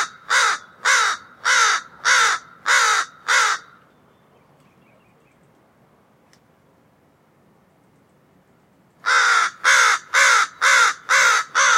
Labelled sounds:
American Crow (Corvus brachyrhynchos)
- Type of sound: call